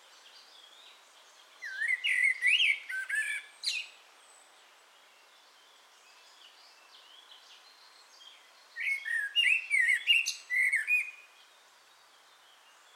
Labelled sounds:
Common Blackbird (Turdus merula)
- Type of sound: song